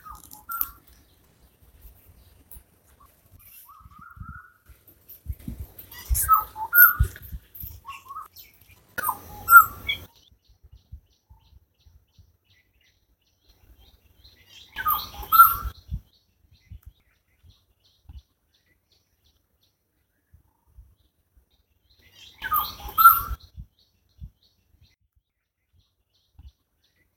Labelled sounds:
Black-hooded Oriole (Oriolus xanthornus)
- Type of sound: song
- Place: Howrah, Howrah, West Bengal, India
- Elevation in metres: 10
- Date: 2018-05-26 09:30